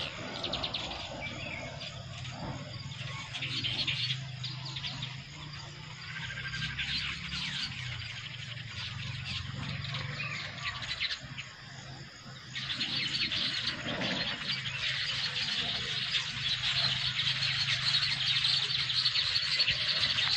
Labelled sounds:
Village Weaver (Ploceus cucullatus)
- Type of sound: song